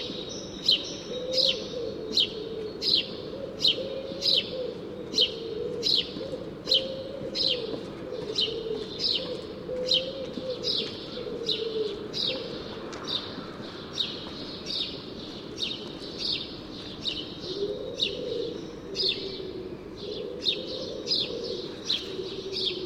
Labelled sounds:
House Sparrow (Passer domesticus)
- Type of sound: call